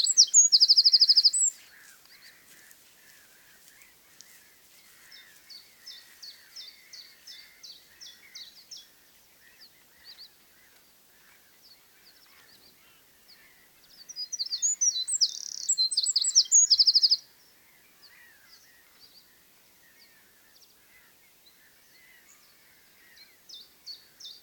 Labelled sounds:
Eurasian Wren (Troglodytes troglodytes)
- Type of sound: song